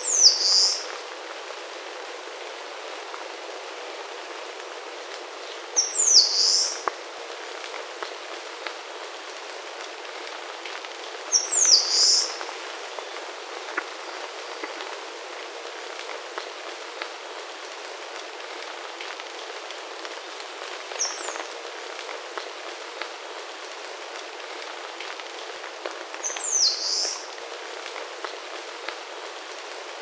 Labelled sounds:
Eastern Crowned Warbler (Phylloscopus coronatus)
- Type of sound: song